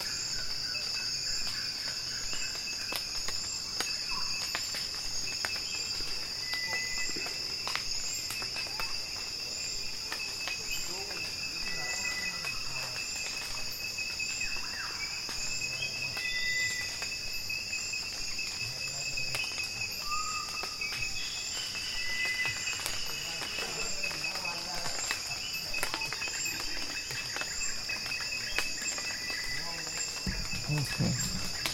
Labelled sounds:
Brown Illadopsis (Illadopsis fulvescens)
- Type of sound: song